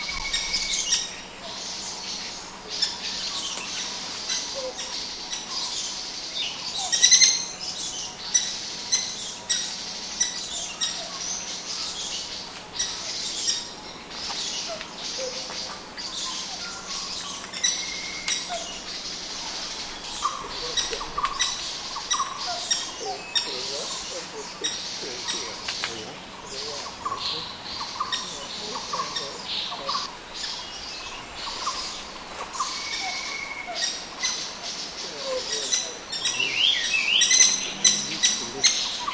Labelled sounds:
Maroon Woodpecker (Blythipicus rubiginosus)
- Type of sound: call
- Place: Fraser's Hill, Pahang, Malaysia
- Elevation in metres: 1200
- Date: 2013-09-12 17:00